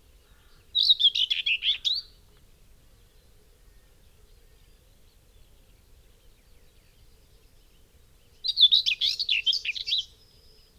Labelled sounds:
Common Whitethroat (Curruca communis)